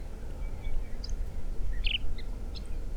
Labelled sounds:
Curlew Sandpiper (Calidris ferruginea)
- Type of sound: call
- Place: Hyères, Var, Provence-Alpes-Côte d'Azur, France
- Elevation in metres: 0
- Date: 2020-04-29 20:02